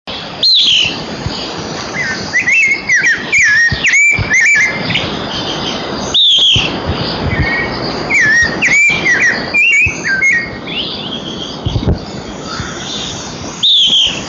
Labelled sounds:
Grey-breasted Flycatcher (Lathrotriccus griseipectus)
- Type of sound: song
- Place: Parque Nacional Cerros de Amotape - Tumbes, Peru
- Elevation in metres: 400
- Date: 2007-01-03 8:00